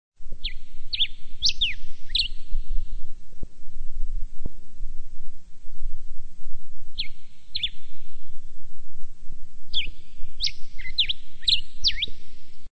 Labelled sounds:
Diuca Finch (Diuca diuca)
- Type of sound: song
- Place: Reserva Nacional Altos de Lircay, VII Region., Chile
- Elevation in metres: 1600
- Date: 2003-01-21 00:04